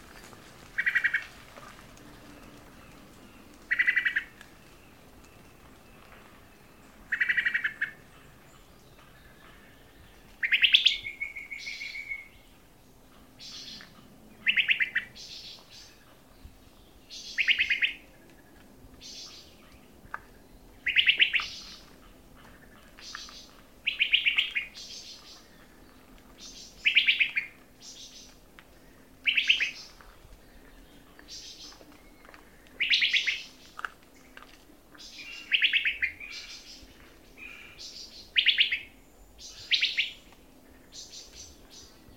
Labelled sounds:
Wood Thrush (Hylocichla mustelina)
- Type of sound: call
- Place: Quintana Roo, Coba Ruins, Mexico
- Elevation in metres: 20
- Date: 2019-02-10 09:30